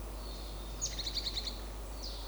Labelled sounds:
European Crested Tit (Lophophanes cristatus)
- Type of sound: call
- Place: Hov, Uppsala, Uppsala län, Sweden
- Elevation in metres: 30
- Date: 2021-10-31 11:39